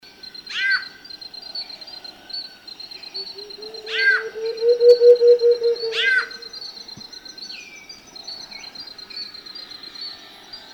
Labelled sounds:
Variegated Antpitta (Grallaria varia)
- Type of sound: song
- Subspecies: imperator
- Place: Intervales State Park. Bocanha and Lageado, Brazil
- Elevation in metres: 800
- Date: 2003-10-08 18:15
- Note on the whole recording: Montane forest. Natural song of a bird nearby, answering a second bird calling in the distance